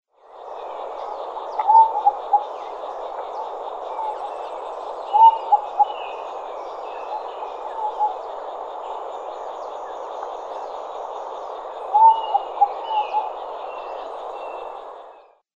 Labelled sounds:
Dusky Pigeon (Patagioenas goodsoni)
- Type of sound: song
- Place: Silanche reserve, Pichincha, Ecuador
- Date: 2006-02-25 10:00
- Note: ID certainty 100%. (Archiv. tape 195 side A track 21 seq. A)